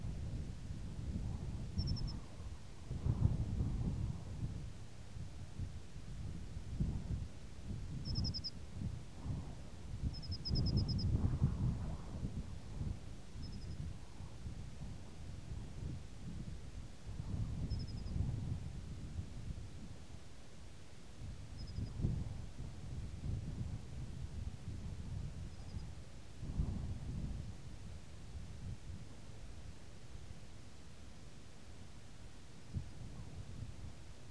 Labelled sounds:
Dunnock (Prunella modularis)
- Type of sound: flight call, nocturnal flight call
- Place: Mont Ventoux - Col des Tempêtes, France
- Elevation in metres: 1800
- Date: 2023-10-17 07:21